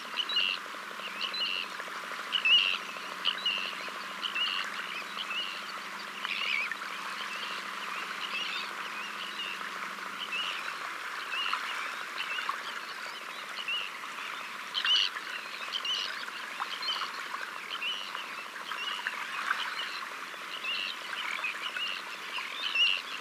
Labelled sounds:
Sandwich Tern (Thalasseus sandvicensis)
- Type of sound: flight call